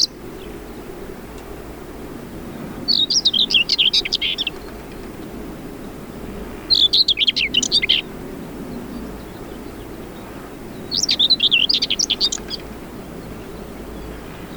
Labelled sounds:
Common Whitethroat (Curruca communis)